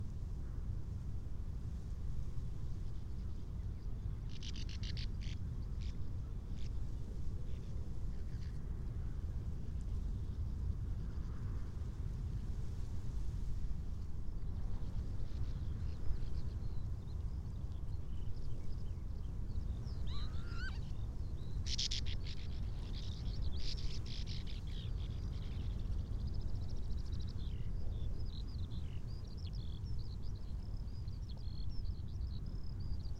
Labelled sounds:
Sand Martin (Riparia riparia)
- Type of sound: flight call, imitation
- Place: Coddstown, Wexford, County Wexford, Ireland
- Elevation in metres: 0
- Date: 2022-05-24 18:00